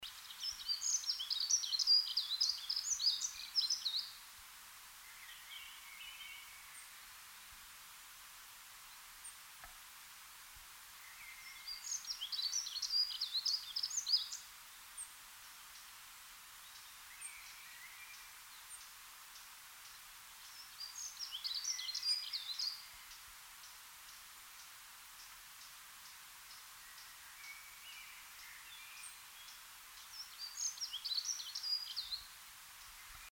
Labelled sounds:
Dunnock (Prunella modularis)
- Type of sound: song
- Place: Haunstetter Wald, Schwaben, Bayern, Germany
- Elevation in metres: 500
- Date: 2017-04-24 19:30